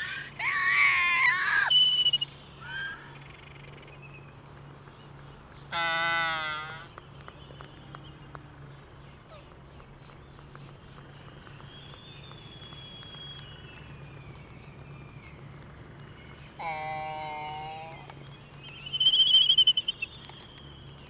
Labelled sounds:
Laysan Albatross (Phoebastria immutabilis)